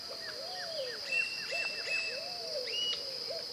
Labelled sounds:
Ochre-backed Woodpecker (Celeus ochraceus)
- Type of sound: song
- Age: adult
- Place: Condomínio Mansões do Araguaia - Nova Crixás, Goiás, Brazil
- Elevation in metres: 240
- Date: 2023-10-14 6:14
- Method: in the hand